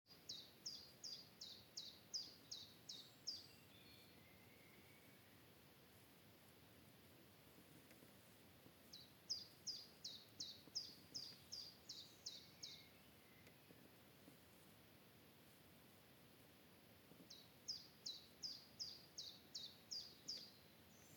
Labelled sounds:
Common Chiffchaff (Phylloscopus collybita)
- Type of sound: song
- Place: Casali del Manco, Province of Cosenza, Calabria, Italy
- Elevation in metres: 1800
- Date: 2023-06-06 11:16